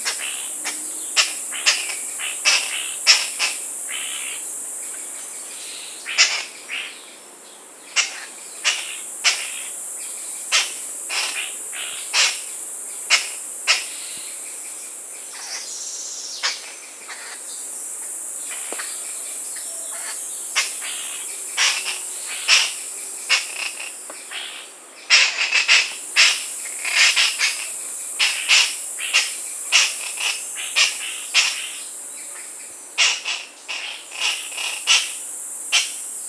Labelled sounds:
White-throated Mountain Babbler (Turdoides gilberti)
- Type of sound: call